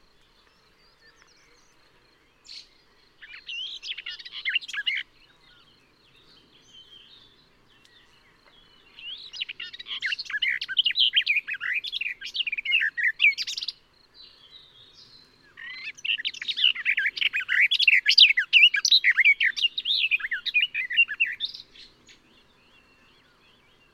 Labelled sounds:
Garden Warbler (Sylvia borin)
- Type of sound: song